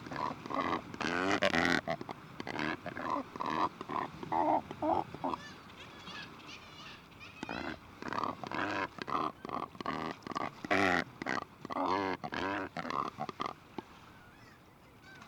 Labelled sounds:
European Shag (Gulosus aristotelis)
- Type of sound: call